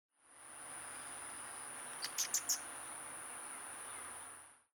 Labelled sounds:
Buff-bellied Hummingbird (Amazilia yucatanensis)
- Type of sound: flight call
- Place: Sabal Palm Sanctuary, Cameron, Texas, United States
- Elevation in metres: 10
- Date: 2011-06-24 16:24